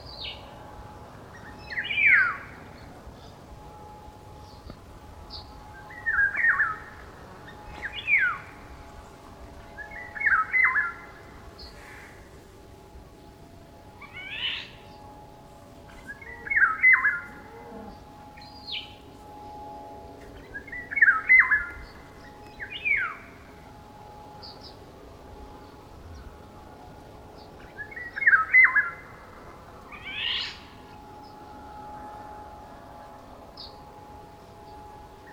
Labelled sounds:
Eurasian Golden Oriole (Oriolus oriolus)